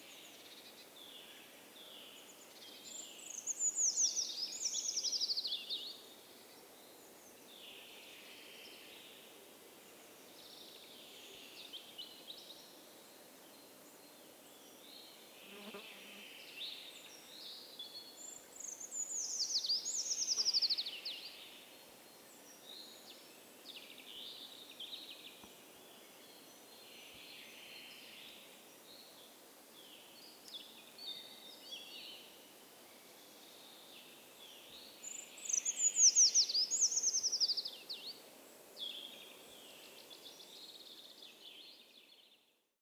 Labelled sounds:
Eurasian Treecreeper (Certhia familiaris)
- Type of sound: song